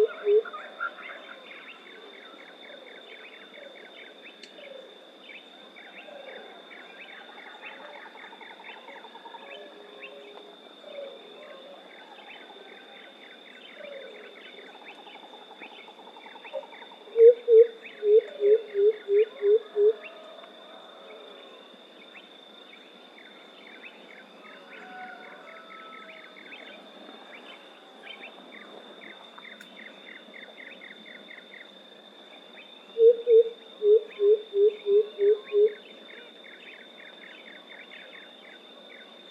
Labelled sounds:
Blue-headed Coucal (Centropus monachus)
- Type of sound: song